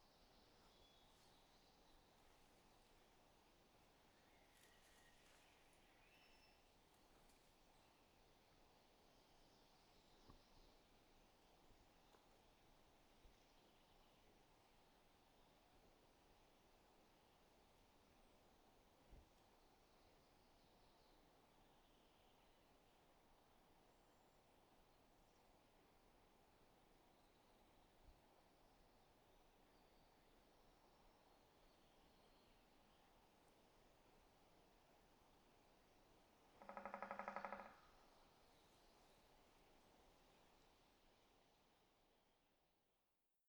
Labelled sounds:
Eurasian Three-toed Woodpecker (Picoides tridactylus)
- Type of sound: drumming